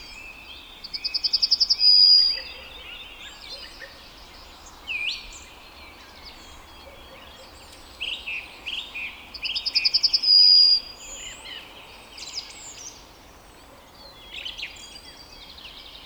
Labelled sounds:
Yellowhammer (Emberiza citrinella)
- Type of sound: song